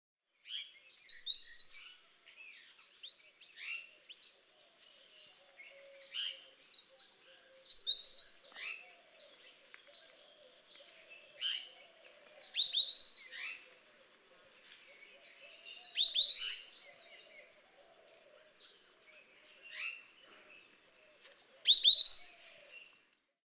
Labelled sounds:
Grey-headed Canary-flycatcher (Culicicapa ceylonensis)
- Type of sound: song
- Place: Sattal, Nainital, Uttarakhand, India
- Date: 2019-04-14 08:00